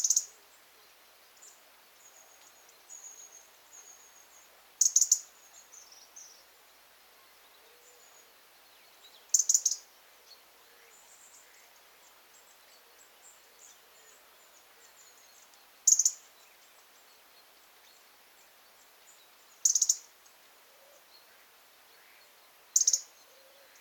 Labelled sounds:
European Robin (Erithacus rubecula)
- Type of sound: call